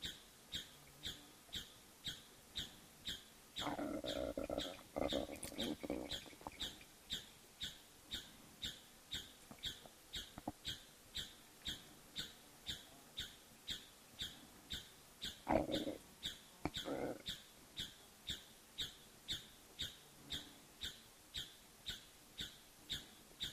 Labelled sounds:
Neblina Tapaculo (Scytalopus altirostris)
- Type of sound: song